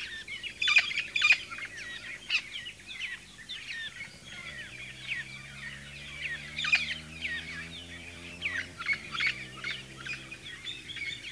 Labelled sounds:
Red-lored Amazon (Amazona autumnalis)
- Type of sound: call